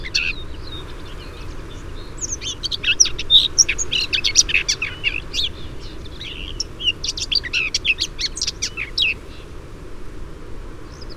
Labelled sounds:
Common Whitethroat (Curruca communis)
- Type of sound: song
- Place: Ryedale District (near East Lutton), North Yorkshire, England, United Kingdom
- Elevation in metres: 90
- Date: 2009-05-19 07:11